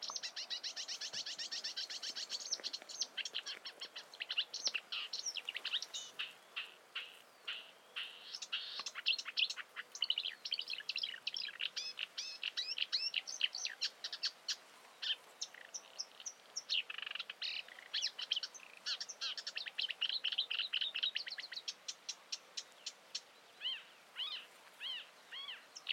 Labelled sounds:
Marsh Warbler (Acrocephalus palustris)
- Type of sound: song
- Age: adult
- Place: Poleski NP, Gmina Urszulin, Włodawa County, Lublin Voivodeship, Poland
- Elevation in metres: 170
- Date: 2023-05-23 18:00
- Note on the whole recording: overgrown ditch in a meadow, such as: XC809803